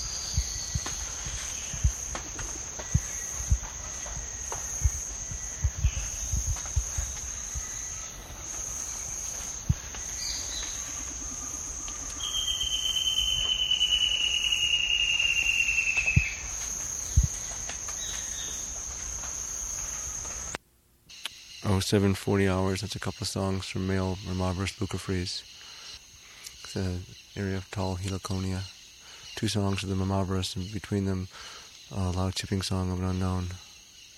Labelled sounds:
White-browed Antbird (Myrmoborus leucophrys)
- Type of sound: song